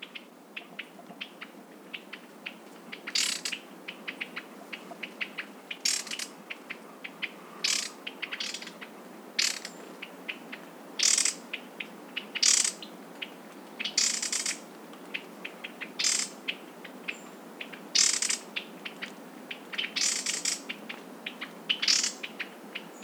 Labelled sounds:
Grey-breasted Wood Wren (Henicorhina leucophrys)
- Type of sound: alarm call